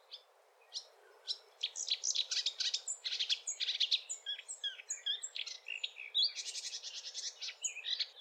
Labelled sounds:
Marsh Warbler (Acrocephalus palustris)
- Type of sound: song
- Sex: male
- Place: Westbroek, De Bilt, Utrecht, Netherlands
- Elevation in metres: 0
- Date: 2021-05-24 16:27